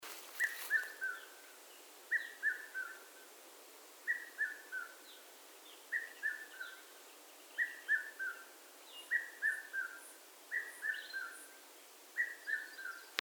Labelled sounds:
Red-chested Cuckoo (Cuculus solitarius)
- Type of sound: song
- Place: Marloth Park, Mpumalanga, South Africa
- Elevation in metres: 240
- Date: 2018-11-15 13:30